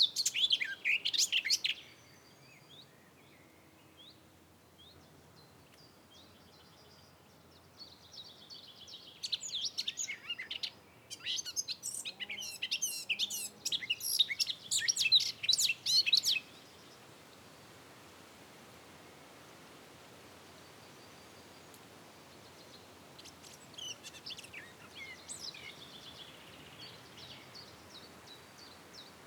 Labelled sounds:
Eurasian Blackcap (Sylvia atricapilla)